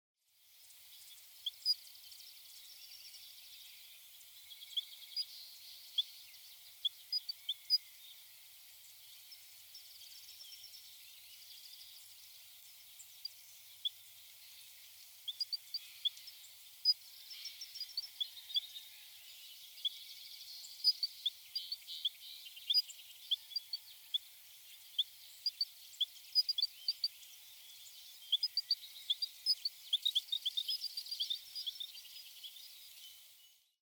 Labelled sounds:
Lawrence's Goldfinch (Spinus lawrencei)
- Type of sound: call
- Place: Bird and Butterfly Garden, Tijuana River Valley Regional Park, San Diego Co, California, United States
- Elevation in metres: 10
- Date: 2012-03-11 13:24